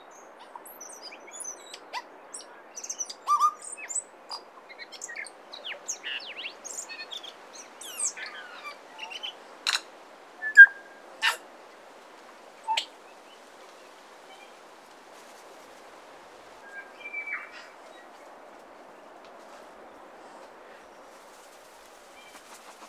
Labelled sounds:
Tui (Prosthemadera novaeseelandiae)
- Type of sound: song